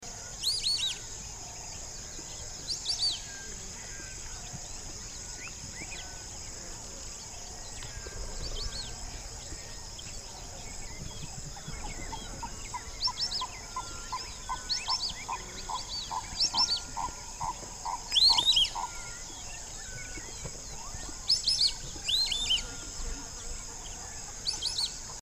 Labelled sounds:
White-faced Whistling Duck (Dendrocygna viduata)
- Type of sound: Flight call
- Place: South Luangwa National Park Home, Zambia
- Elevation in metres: 510
- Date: 2007-02-14 06:30